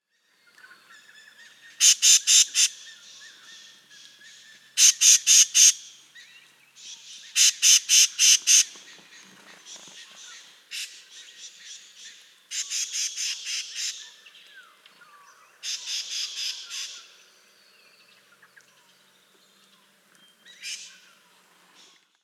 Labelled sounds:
Brown Honeyeater (Lichmera indistincta)
- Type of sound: call
- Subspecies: indistincta
- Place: Tomingley Rd, Dryandra Woodland, Western Australia, Australia
- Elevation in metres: 340
- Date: 2017-07-25 08:30
- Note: Rasping calls